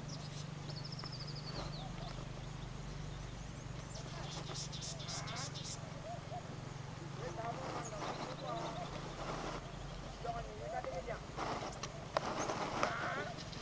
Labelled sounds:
Yellow Penduline Tit (Anthoscopus parvulus)
- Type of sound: call